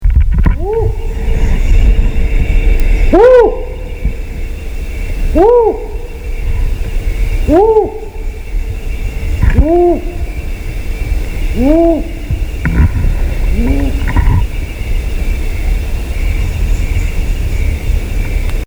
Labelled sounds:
Black-banded Owl (Strix huhula)
- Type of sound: call
- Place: Parque Provincial Cruce Caballero, Argentina
- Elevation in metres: 650
- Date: 2010-11-14 19:30
- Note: Recording not modified. Primary forest. Near active nest. Corresponds to Fig 2A of Bodrati A, Cockle KL (2013) Distribution, nesting, and vocalizations of the Black-banded Owl (Ciccaba huhula albomarginata) in Argentina. Ornitologia Neotropical 24:169-182